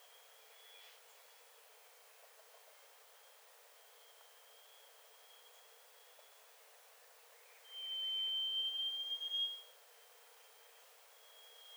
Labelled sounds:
Black-and-gold Cotinga (Lipaugus ater)
- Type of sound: song